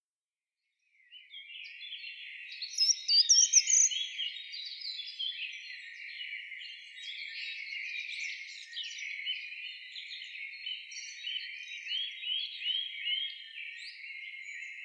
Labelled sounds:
Short-toed Treecreeper (Certhia brachydactyla)
- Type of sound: song
- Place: Dückerpark, Essen-Werden, Nordrhein-Westfalen, Germany
- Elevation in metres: 60
- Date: 2015-05-03 04:42